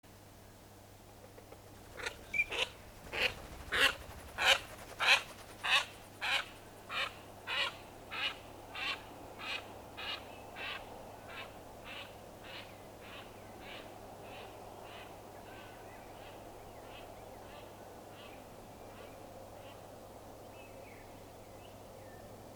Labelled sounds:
Eurasian Teal (Anas crecca)
- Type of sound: flight call
- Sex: female, male
- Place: Surgutsky District, Khanty-Mansiyskiy avtonomnyy okrug, Russian Federation
- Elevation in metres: 60
- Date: 2018-05-28 23:30